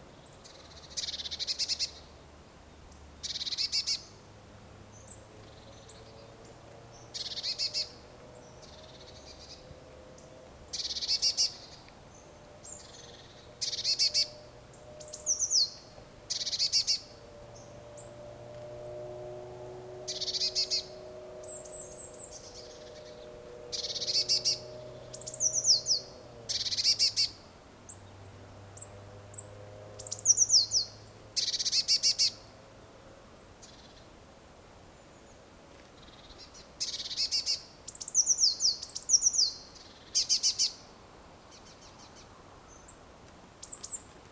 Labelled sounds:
Eurasian Blue Tit (Cyanistes caeruleus)